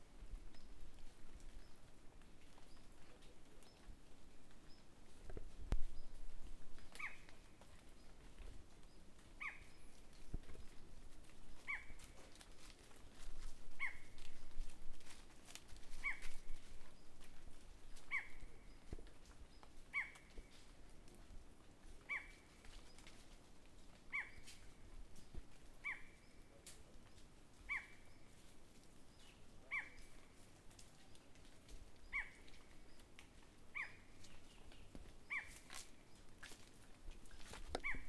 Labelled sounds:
Barred Forest Falcon (Micrastur ruficollis)
- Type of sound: song